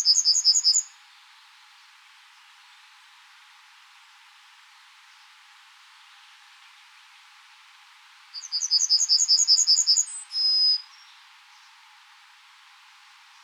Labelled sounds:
Yellowhammer (Emberiza citrinella)
- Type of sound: song